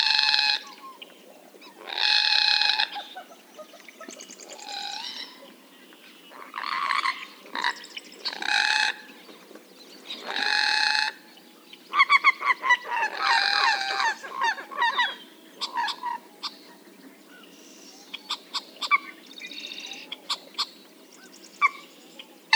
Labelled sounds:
Common Gallinule (Gallinula galeata)